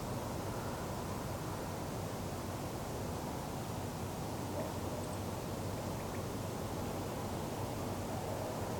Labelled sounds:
Common Quail (Coturnix coturnix)
- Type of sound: nocturnal flight call
- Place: Moeskroen, Henegouwen, Waals Gewest, Belgium
- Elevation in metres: 30
- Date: 2020-05-17 03:35